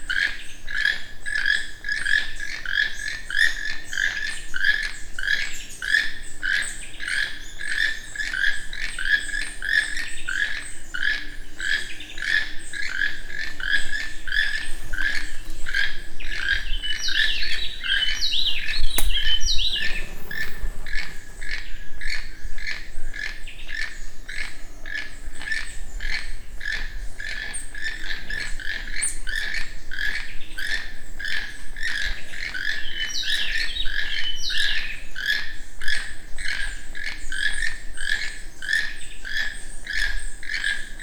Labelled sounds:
Keel-billed Toucan (Ramphastos sulfuratus)
- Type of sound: song